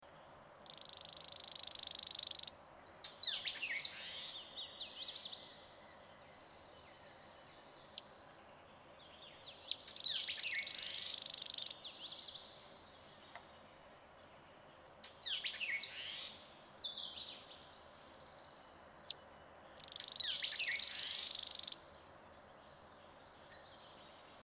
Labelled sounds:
Worm-eating Warbler (Helmitheros vermivorum)
- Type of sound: call, song
- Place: Holly Springs, Marshall County, Mississippi, United States
- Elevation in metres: 120
- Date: 2016-04-01 08:30
- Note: heard calling in large oak tree near steep ravine. responded aggressively to playback